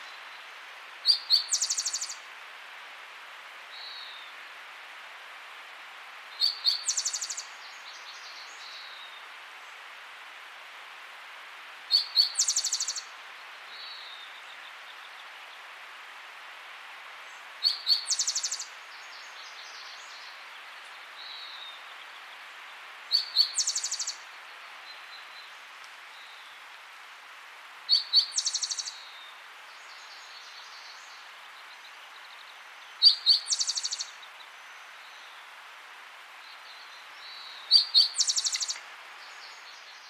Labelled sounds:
Spotted Towhee (Pipilo maculatus)
- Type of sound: song
- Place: Sylvan Dale Guest Ranch, Larimer County, Colorado, United States
- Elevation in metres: 1600
- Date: 2016-07-08 09:33